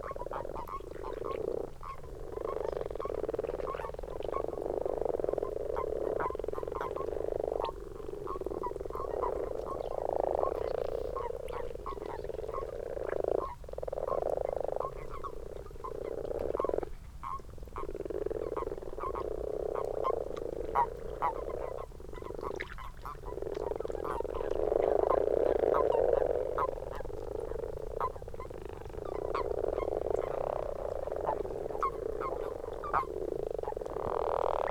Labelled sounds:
Common Frog (Rana temporaria)
- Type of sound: advertisement call